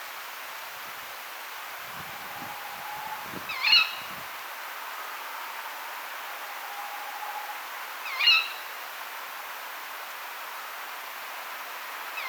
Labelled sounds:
Tawny Owl (Strix aluco)
- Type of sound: call